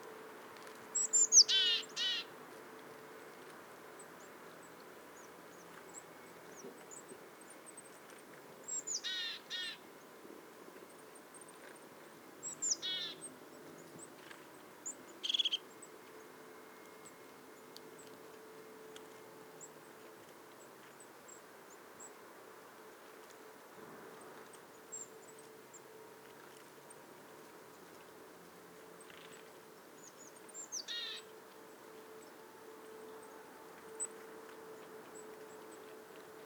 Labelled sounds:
Willow Tit (Poecile montanus)
- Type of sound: call
- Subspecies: montanus
- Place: Obergoms VS, Goms, Wallis, Switzerland
- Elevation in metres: 1500
- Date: 2016-02-08 10:31